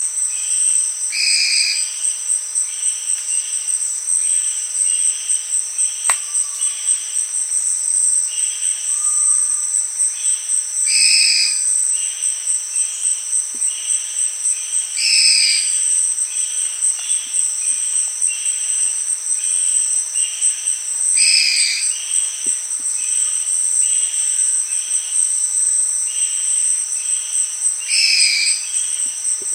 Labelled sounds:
Double-banded Pygmy Tyrant (Lophotriccus vitiosus)
- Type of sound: song
- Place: Kourou, piste de la Montagne Plomb, French Guiana
- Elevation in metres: 10
- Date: 2018-10-14 09:00